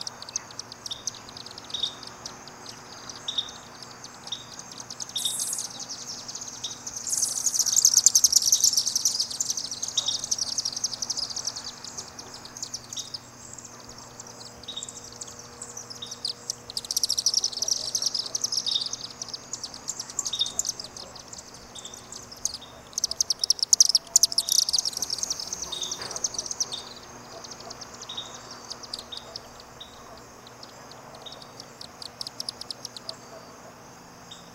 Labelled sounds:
Chimney Swift (Chaetura pelagica)
- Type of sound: call